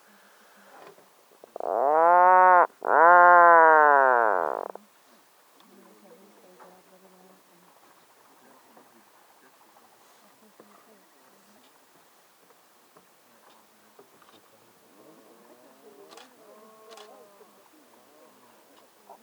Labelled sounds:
Atlantic Puffin (Fratercula arctica)
- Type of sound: call, flight call, song
- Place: Höfn, Iceland
- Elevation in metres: 0
- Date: 2018-08-04 22:00